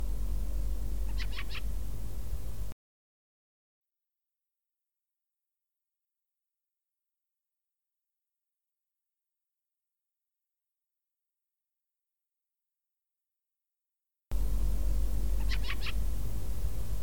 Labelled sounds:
Fieldfare (Turdus pilaris)
- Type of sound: flight call, nocturnal flight call
- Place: Great Britain (near Hunmanby), North Yorkshire, England, United Kingdom
- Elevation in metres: 60
- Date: 2021-02-27 00:56